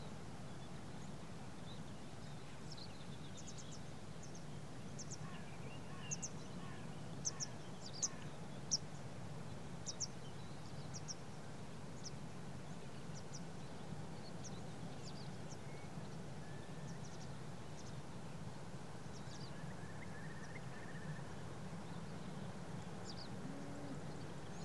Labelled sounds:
Grey Wagtail (Motacilla cinerea)
- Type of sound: flight call
- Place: Derrynafinnia, County Cork, Ireland
- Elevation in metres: 0
- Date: 2022-09-17 07:30